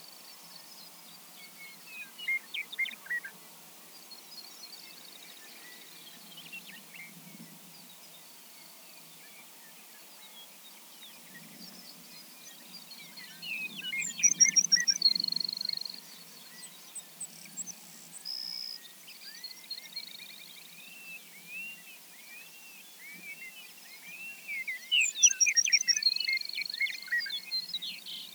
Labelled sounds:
Baird's Sparrow (Centronyx bairdii)
- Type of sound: song